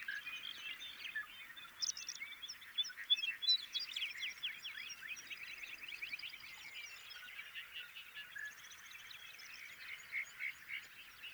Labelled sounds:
Lark Bunting (Calamospiza melanocorys)
- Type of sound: song